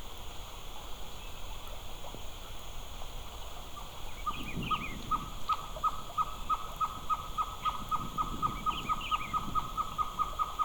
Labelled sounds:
Great Antshrike (Taraba major)
- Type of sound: song